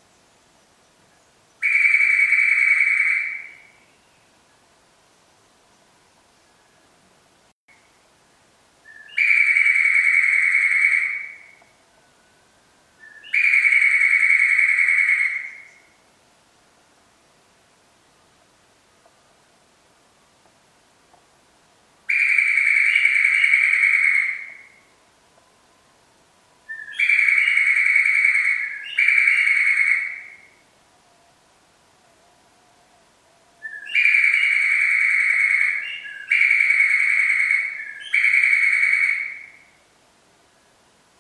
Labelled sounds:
Bokmakierie (Telophorus zeylonus)
- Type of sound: duet, song
- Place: Breede River DC, Cape Winelands, Western Cape, South Africa
- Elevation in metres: 440
- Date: 2015-08-26 15:15
- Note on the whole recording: whirr-ir-ir-ir and whoree whoree calls